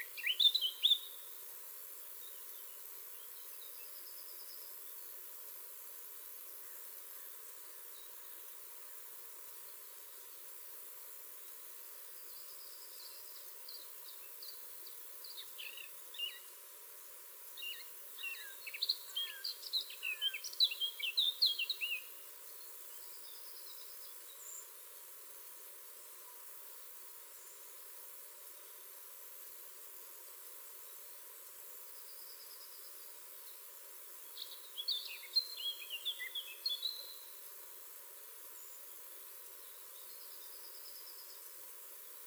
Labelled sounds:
Eurasian Blackcap (Sylvia atricapilla)
- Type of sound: song